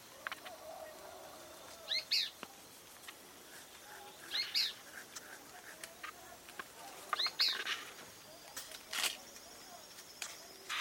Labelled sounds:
Pale-breasted Spinetail (Synallaxis albescens)
- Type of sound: song